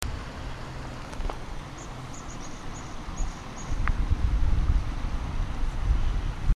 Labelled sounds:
Torrent Tyrannulet (Serpophaga cinerea)
- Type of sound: song
- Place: Urubamba, Cuzco, Peru
- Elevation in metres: 2885
- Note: Former mystery 1364